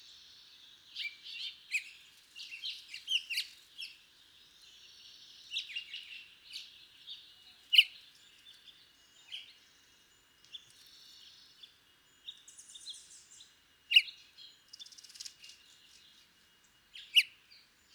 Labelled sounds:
House Finch (Haemorhous mexicanus)
- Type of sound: call
- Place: Miguel Hidalgo (near Ciudad de México), Ciudad de México, Mexico
- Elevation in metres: 2300
- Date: 2022-04-07 07:30